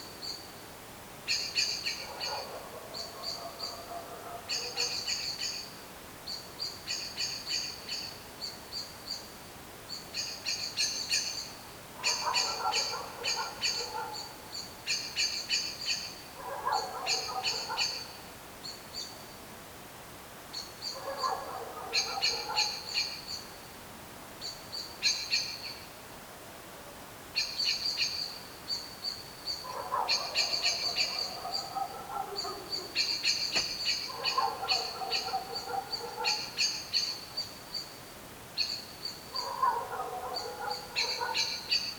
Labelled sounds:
Common Blackbird (Turdus merula)
- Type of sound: alarm call